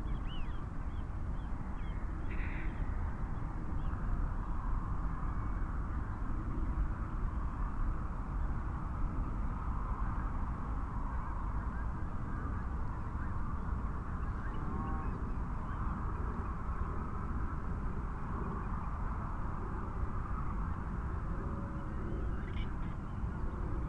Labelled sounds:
Pink-footed Goose (Anser brachyrhynchus)